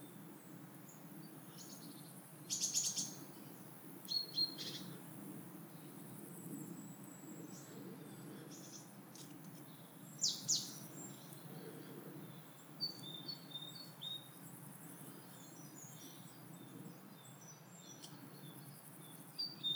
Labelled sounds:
Great Tit (Parus major)
- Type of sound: call